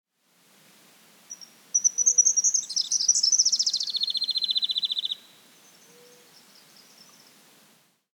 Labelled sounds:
Splendid Fairywren (Malurus splendens)
- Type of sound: song
- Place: Nombinnie Nature Reserve, New South Wales, Australia
- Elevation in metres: 160
- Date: 2021-10-07 05:30